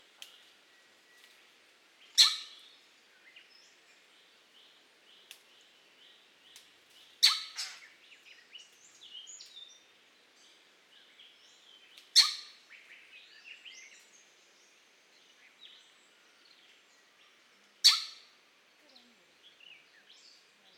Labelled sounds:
Tooth-billed Bowerbird (Scenopoeetes dentirostris)
- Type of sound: call, imitation
- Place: Mount Hypipamee NP, Atherton Tableland Qld, Australia
- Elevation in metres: 1000
- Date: 2013-11-13 09:30
- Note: Mimicry of Bower's Shrikethrush